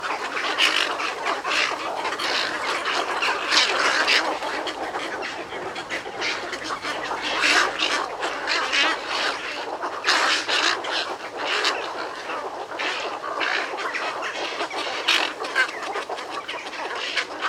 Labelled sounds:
Western Cattle Egret (Bubulcus ibis)
- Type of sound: alarm call, call, flight call, nocturnal flight call
- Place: Arrondissement de Quimper (near Pont-Croix), Finistère, Bretagne, France
- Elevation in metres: 0
- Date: 2023-10-19 20:00